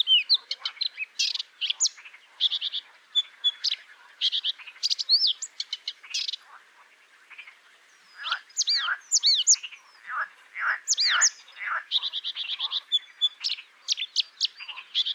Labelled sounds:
Paddyfield Warbler (Acrocephalus agricola)
- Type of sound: song